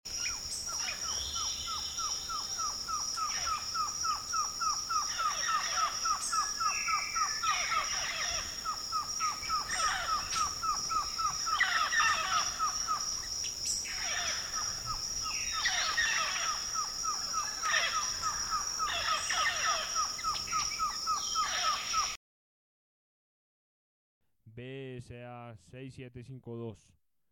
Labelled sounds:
Southern Mealy Amazon (Amazona farinosa)
- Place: PNN Chiribiquete, cunaré- Amú, Colombia
- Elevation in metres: 350
- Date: 2001-02-01